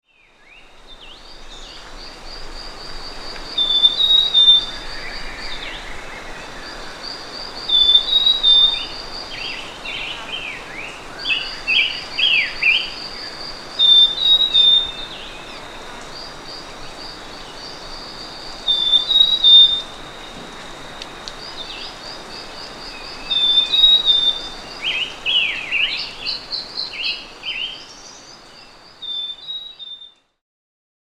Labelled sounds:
Spot-necked Babbler (Stachyris strialata)
- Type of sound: song
- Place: Vietnam Tam Dao, Vietnam
- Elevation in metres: 800